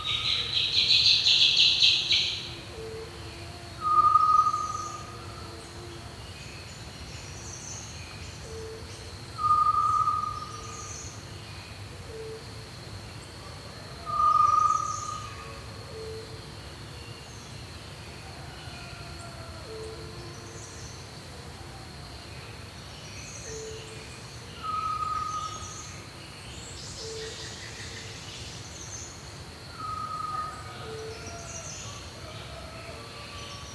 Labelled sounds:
Grey Tinamou (Tinamus tao)
- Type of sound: advertising song of female